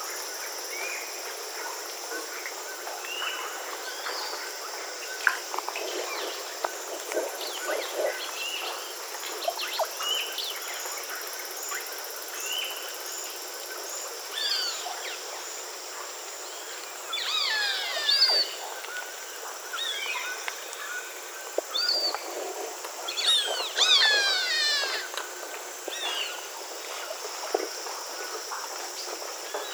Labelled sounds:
Slender-billed Kite (Helicolestes hamatus)
- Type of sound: call
- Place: Sacha Lodge, Sucumbios, Ecuador
- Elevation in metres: 250
- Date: 2009-02-21 12:00
- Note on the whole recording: Natural vocalizations from two of four birds, one perched on a snag, fluttering wings, and gave the very first vocalization on the recording, the remainder of the vocalizations were from another adult chasing an apparent immature. At edge of cocha